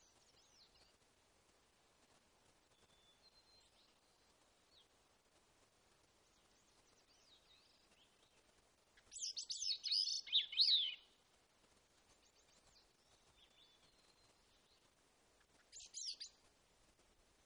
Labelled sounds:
Grey-cheeked Thrush (Catharus minimus)
- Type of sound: song